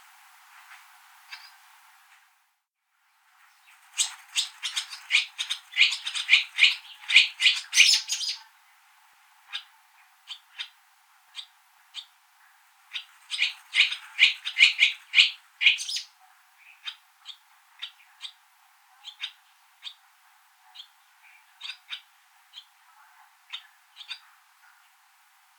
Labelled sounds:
Barn Swallow (Hirundo rustica)
- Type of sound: Begging calls